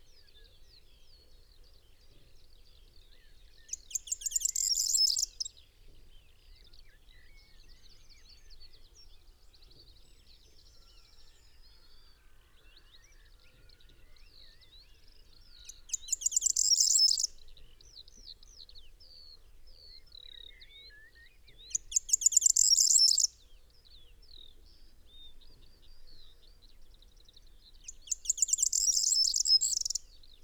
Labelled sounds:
Corn Bunting (Emberiza calandra)
- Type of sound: song